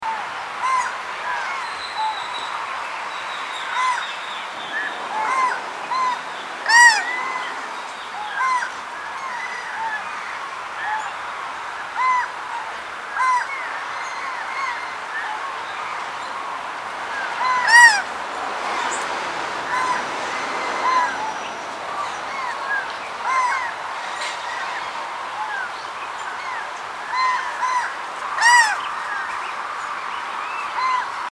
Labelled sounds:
Sinaloa Crow (Corvus sinaloae)
- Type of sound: call
- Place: Bahía Matanchén, San Blas, Nayarit, Mexico
- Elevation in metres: 0
- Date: 2015-04-09 13:36